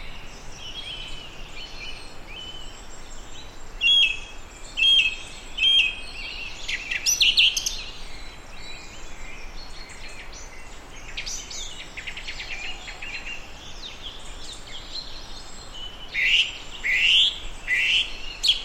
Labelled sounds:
Song Thrush (Turdus philomelos)
- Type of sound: song